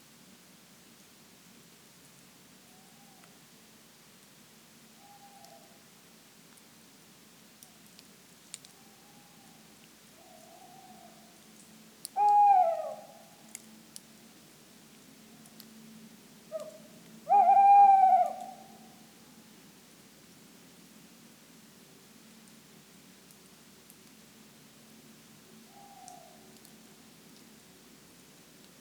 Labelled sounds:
Tawny Owl (Strix aluco)
- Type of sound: song